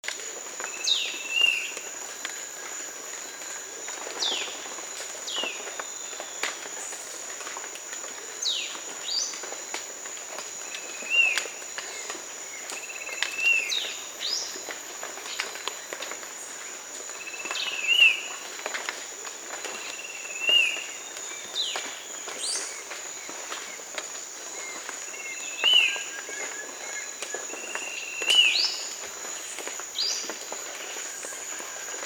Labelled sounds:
White-winged Shrike-Tanager (Lanio versicolor)
- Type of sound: call
- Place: Guajará-Mirim, RO. c.20 km SE of Pakaas Palafitas Lodge, Brazil
- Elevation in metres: 130
- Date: 2003-03-27 06:41
- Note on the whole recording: Terra firme forest fragment